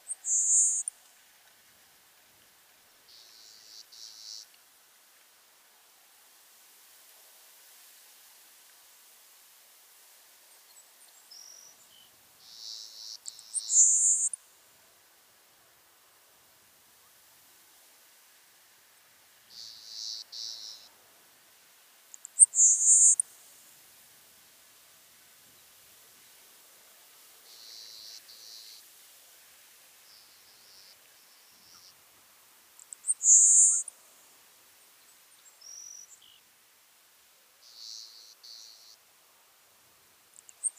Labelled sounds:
LeConte's Sparrow (Ammospiza leconteii)
- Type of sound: song